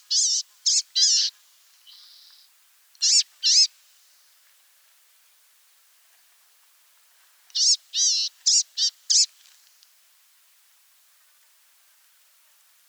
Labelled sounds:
Blue-grey Gnatcatcher (Polioptila caerulea)